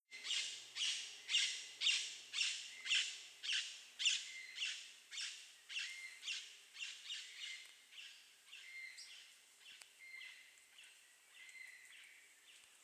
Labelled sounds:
Scaly-headed Parrot (Pionus maximiliani)
- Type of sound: flight call
- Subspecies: melanoblepharus
- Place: Tijuca National Park, Rio de Janeiro, RJ, Brazil
- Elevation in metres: 600
- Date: 2023-07-23